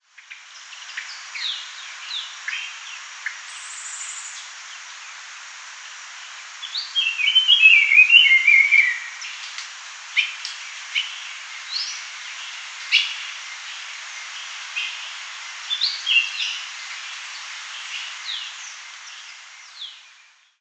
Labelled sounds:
Flame-templed Babbler (Dasycrotapha speciosa)
- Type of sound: song
- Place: Mt Kanla-on, Negros, Philippines
- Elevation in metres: 1600
- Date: 2012-03-14 10:30